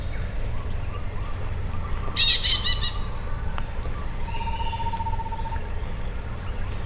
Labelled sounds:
Crimson-winged Woodpecker (Picus puniceus)
- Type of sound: call
- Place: Kuala Balai Peatswamp, Brunei
- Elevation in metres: 10
- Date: 2019-03-26 06:30